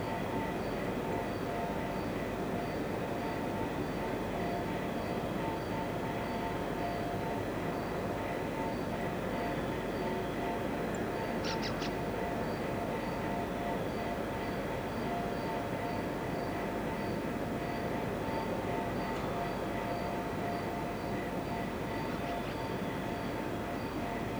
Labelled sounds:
Ring Ouzel (Turdus torquatus)
- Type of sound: nocturnal flight call